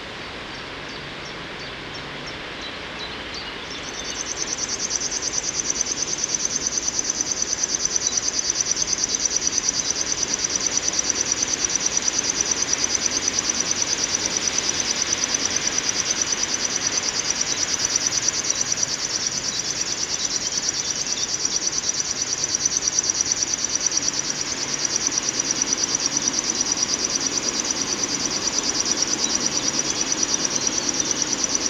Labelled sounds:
River Warbler (Locustella fluviatilis)
- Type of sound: song